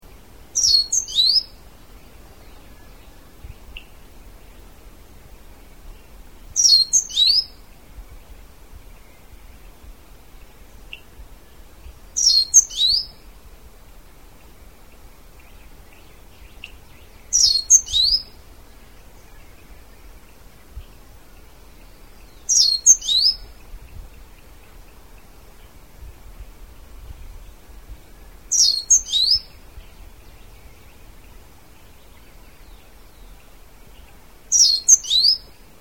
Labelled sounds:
Bolivian Brushfinch (Atlapetes rufinucha)
- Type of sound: song
- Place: Siberia, Santa Cruz, Bolivia
- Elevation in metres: 2300
- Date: 1996-10-18
- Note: After playback. At between 2200 and 2500 m